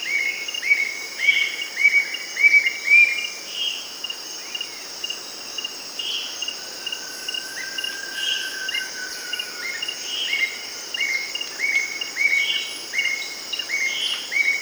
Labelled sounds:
Bright-rumped Attila (Attila spadiceus)
- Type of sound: song